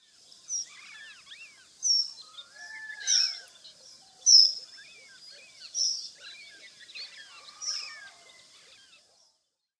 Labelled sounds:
Common Kingfisher (Alcedo atthis)
- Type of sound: flight call
- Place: Chitwan National Park, Narayani, Central Region, Nepal
- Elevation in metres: 190
- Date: 2012-04-12 07:30